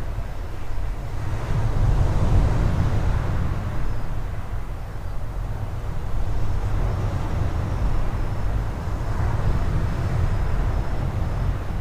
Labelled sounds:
White-rumped Swift (Apus caffer)